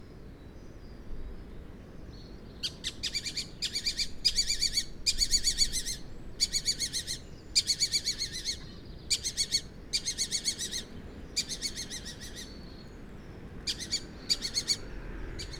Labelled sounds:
Little Owl (Athene noctua)
- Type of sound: alarm call, call
- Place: Ryedale District (near Helperthorpe), North Yorkshire, England, United Kingdom
- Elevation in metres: 70
- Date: 2017-03-30 06:38